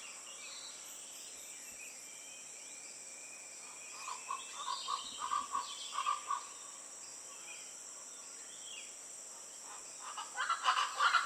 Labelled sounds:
Little Chachalaca (Ortalis motmot)
- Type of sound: song